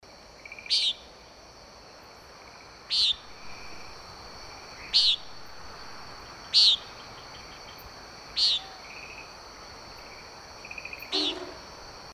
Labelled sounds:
Common Nighthawk (Chordeiles minor)
- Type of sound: call
- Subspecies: panamensis
- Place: Altos del Torreón, Altos de Cerro Azul, Panama
- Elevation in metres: 800
- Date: 2011-04-07
- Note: Includes call and wing noise - breeding bird